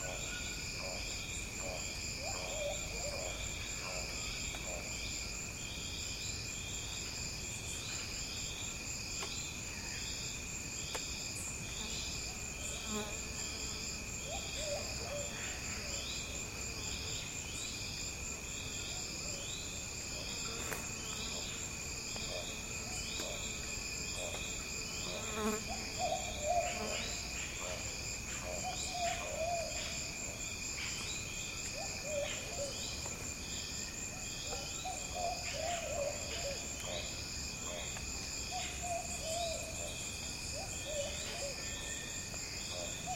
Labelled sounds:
Golden-collared Toucanet (Selenidera reinwardtii)
- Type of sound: song
- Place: Feijó, Acre - Gleba Afluente, Brazil
- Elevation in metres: 220
- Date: 2017-08-15 08:30